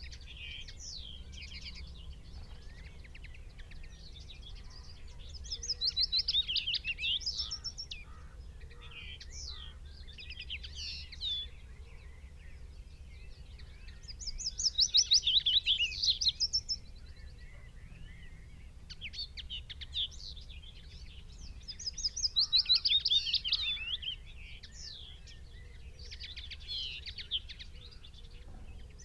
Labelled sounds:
Willow Warbler (Phylloscopus trochilus)
- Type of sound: song